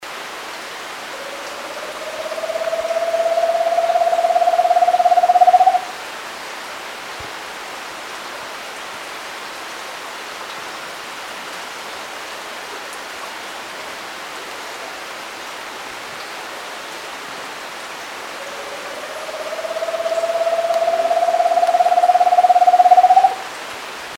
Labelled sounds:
Giant Antpitta (Grallaria gigantea)
- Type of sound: song
- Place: Paz de las Aves, Pichincha, Ecuador
- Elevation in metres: 1850
- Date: 2009-02-25